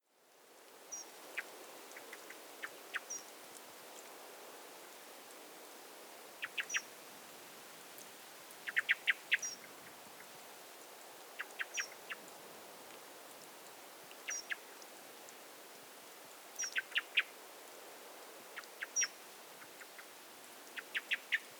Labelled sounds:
Song Thrush (Turdus philomelos)
- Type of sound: alarm call
- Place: Murat-sur-Vèbre, Tarn, Occitanie, France
- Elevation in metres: 1100
- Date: 2017-10-20 14:00